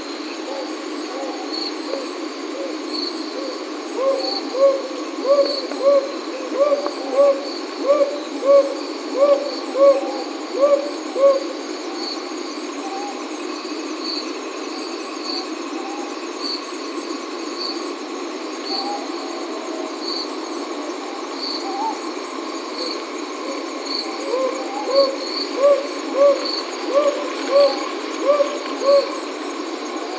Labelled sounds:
Northern Boobook (Ninox japonica)
- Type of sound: song